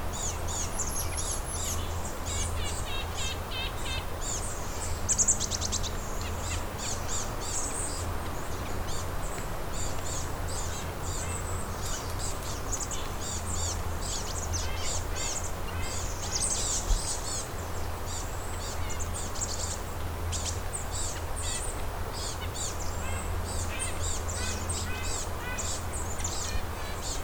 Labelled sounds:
Red-breasted Nuthatch (Sitta canadensis)
- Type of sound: call